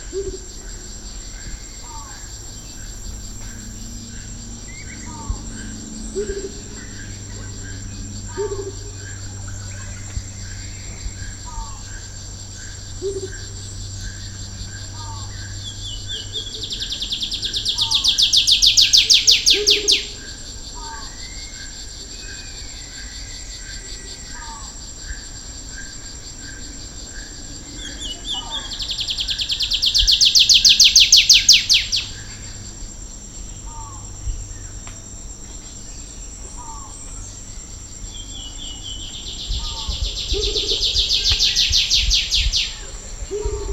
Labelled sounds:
Buff-rumped Warbler (Myiothlypis fulvicauda)
- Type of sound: song